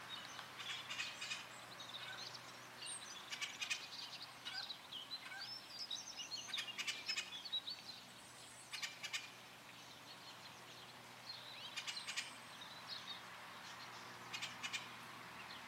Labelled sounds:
Eurasian Jay (Garrulus glandarius)
- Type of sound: call
- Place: 01630 Sergy, France
- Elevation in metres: 550
- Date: 2012-03-23 11:00